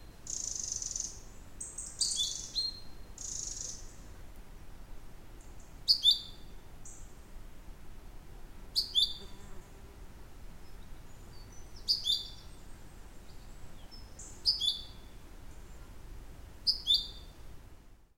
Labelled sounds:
Common Chaffinch (Fringilla coelebs)
- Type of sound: call